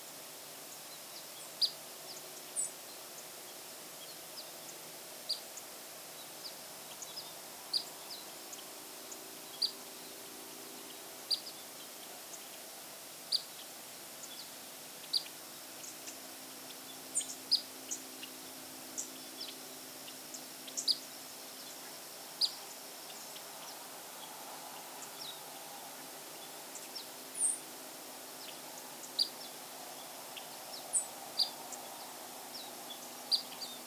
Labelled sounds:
Black Phoebe (Sayornis nigricans)
- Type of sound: call